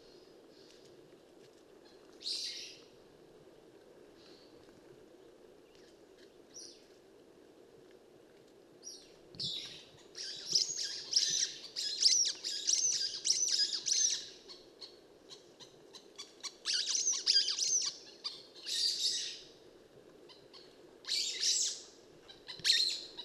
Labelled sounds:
Sulphur-bellied Flycatcher (Myiodynastes luteiventris)
- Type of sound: call